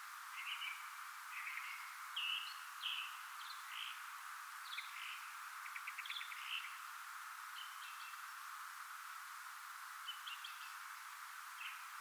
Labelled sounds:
Song Thrush (Turdus philomelos)
- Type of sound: song